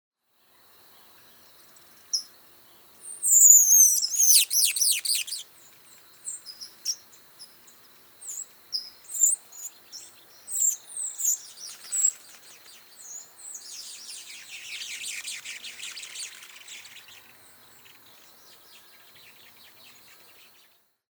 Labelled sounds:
California Towhee (Melozone crissalis)
- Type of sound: call
- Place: Smuggler's Gulch, San Diego County, California, United States
- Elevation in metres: 10
- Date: 2021-09-09 06:12
- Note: pair interaction